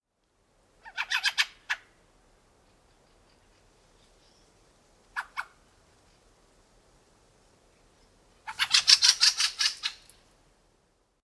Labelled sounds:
Fieldfare (Turdus pilaris)
- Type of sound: call
- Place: Holmögadd, Västerbottens län, Sweden
- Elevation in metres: 0
- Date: 2020-10-01 12:00